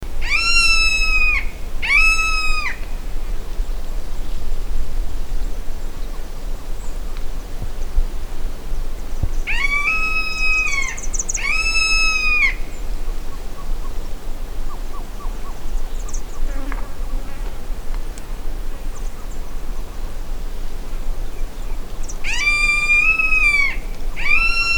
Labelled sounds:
Madagascar Buzzard (Buteo brachypterus)
- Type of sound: call
- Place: Anjiajia, Boriziny, Mahajanga Province, Madagascar
- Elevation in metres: 280
- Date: 2020-12-06 16:40